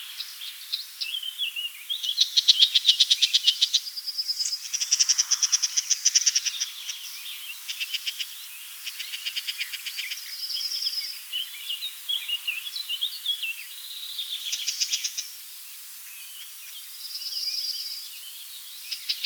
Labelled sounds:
Red-backed Shrike (Lanius collurio)